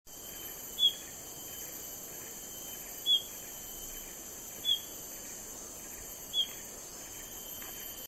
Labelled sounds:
Yellow-rumped Flycatcher (Ficedula zanthopygia)
- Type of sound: alarm call
- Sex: male
- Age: adult
- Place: Sungai Congkak, Selangor, Malaysia
- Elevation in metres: 150
- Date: 2021-03-04 10:00